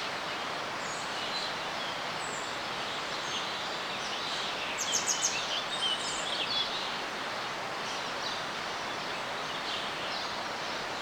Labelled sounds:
Grey Wagtail (Motacilla cinerea)
- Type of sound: song